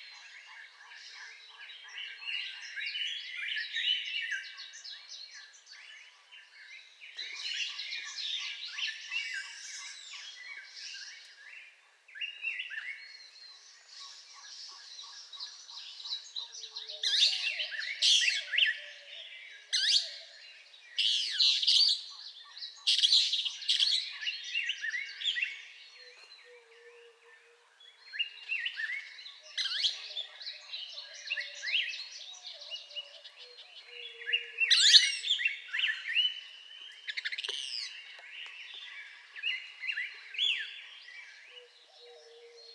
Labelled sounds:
Thick-billed Kingbird (Tyrannus crassirostris)
- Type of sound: call